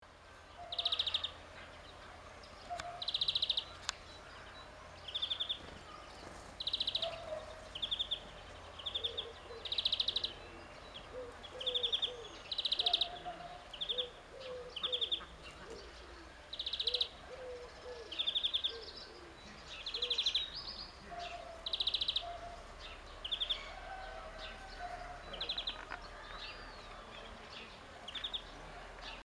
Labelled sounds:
European Greenfinch (Chloris chloris)
- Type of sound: song
- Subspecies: chloris
- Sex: male
- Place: Toky, Pidvolochys'kyi district, Ternopil's'ka oblast, Ukraine
- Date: 2018-04-14 15:43